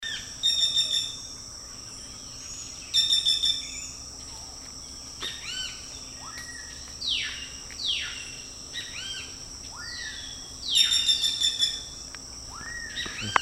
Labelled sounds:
Green Jay (Cyanocorax luxuosus)
- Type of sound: song
- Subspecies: centralis
- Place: Hotel Cortijo del Lago, Santa Cruz de Yojoa, Cortés, Honduras
- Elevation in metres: 650
- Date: 2015-10-05 08:00